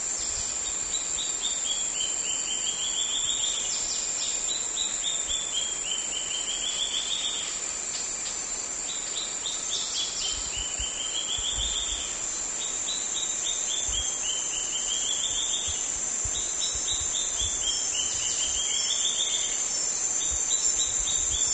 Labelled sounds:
Scaly-throated Leaftosser (Sclerurus guatemalensis)
- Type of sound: song
- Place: El Danto camp, Saslaya National Park, Nicaragua
- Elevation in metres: 480
- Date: 2014-04-06 17:30
- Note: Primary forest